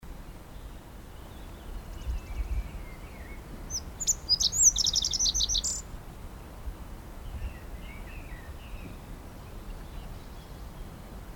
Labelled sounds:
Rock Bunting (Emberiza cia)
- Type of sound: song
- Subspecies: cia
- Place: Jeizinen, Switzerland
- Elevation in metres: 900
- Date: 2010-05-01 08:00
- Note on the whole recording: Bird singing from perch and then flying away. 4 shutters of a 20D audible